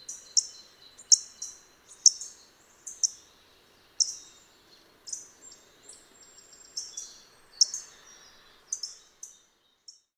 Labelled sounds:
Prothonotary Warbler (Protonotaria citrea)